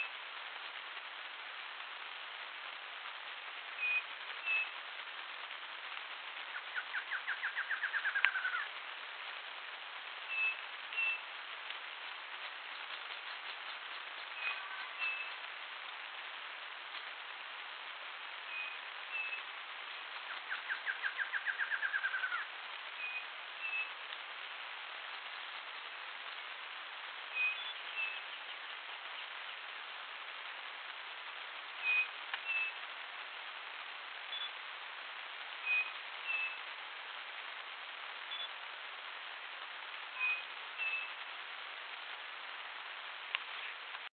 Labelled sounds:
Striped Cuckoo (Tapera naevia)
- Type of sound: song